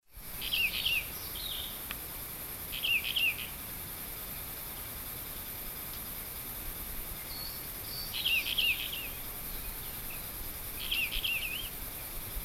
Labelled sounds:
Brown Bullfinch (Pyrrhula nipalensis)
- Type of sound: call
- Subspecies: uchidai
- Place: Yushan National Park, Nanxi Log Trail, Taiwan
- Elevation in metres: 2300
- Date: 2009-06-10 10:30
- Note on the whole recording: Calls given when suddenly approaches